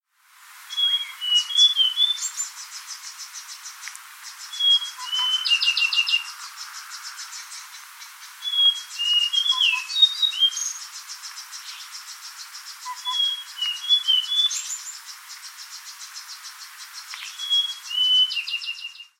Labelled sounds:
Brown Scrub Robin (Cercotrichas signata)
- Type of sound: song
- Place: Port Alfred (near Seafield), Western District, Eastern Cape, South Africa
- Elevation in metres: 20
- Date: 2016-07-12 13:58